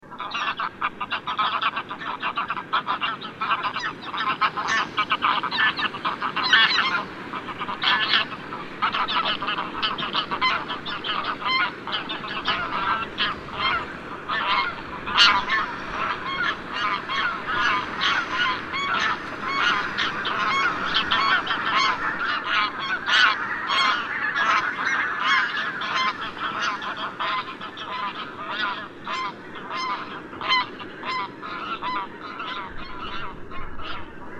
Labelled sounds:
Greylag Goose (Anser anser)
- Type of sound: flight call
- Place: Objezierze, Wielkopolskie Voivodeship, Poland
- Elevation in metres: 60
- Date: 2014-03-09 11:30
- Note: Group of 6 birds